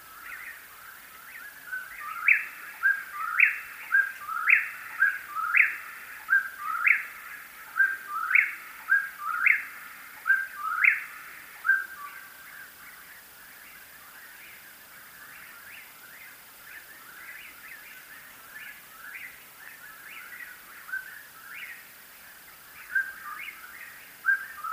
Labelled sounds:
Eastern Whip-poor-will (Antrostomus vociferus)